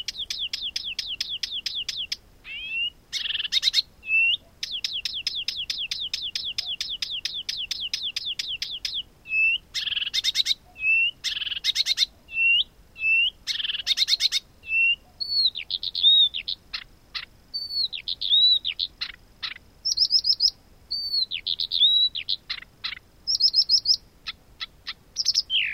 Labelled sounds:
Blyth's Reed Warbler (Acrocephalus dumetorum)
- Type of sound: song